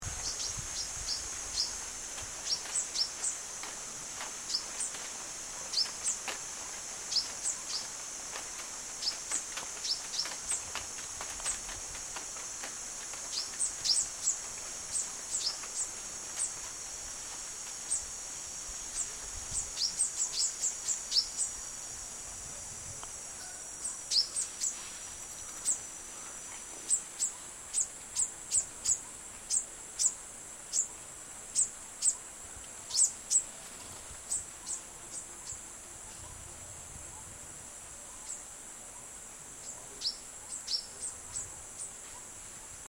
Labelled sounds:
Olive-backed Sunbird (Cinnyris jugularis)
- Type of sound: call
- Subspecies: jugularis
- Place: Mindanao; Zamboanga, Pasonanca Watershed Reserve, Cabonegro, Philippines
- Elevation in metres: 650
- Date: 2009-12-09
- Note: Previously published on AVoCet as AV10905. Certainty: 100%. ID determined by: seen. GPS: estimate from Google Earth